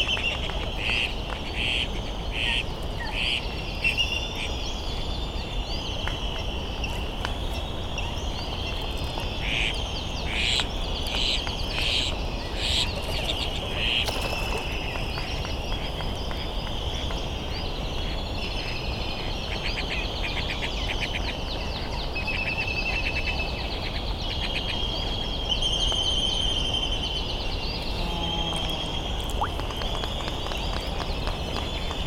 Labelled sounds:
Laysan Duck (Anas laysanensis)
- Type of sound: call